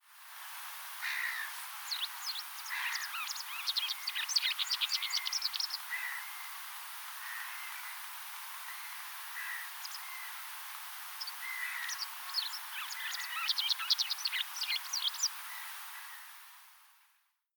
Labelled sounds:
White Wagtail (Motacilla alba)
- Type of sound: song
- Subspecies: alba
- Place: Swifterbant, Dronten, Flevoland, Netherlands
- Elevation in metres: 0
- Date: 2019-05-15 12:38
- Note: normalized, some high pass, and 2dB filtered